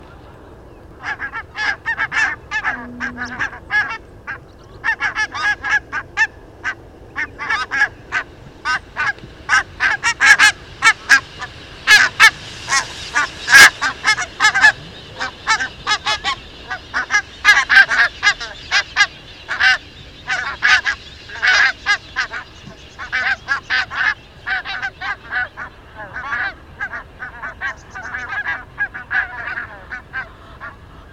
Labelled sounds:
Barnacle Goose (Branta leucopsis)
- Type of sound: call
- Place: Montfoort, Montfoort, Utrecht, Netherlands
- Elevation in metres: 0
- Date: 2021-10-17 08:15
- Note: Calling flock of 30 ex. flying over me